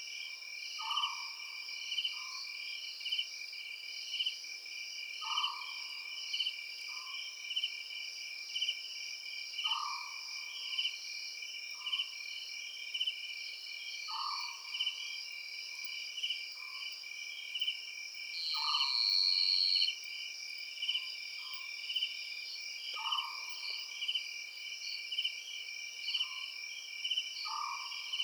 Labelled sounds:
African Scops Owl (Otus senegalensis)
- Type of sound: call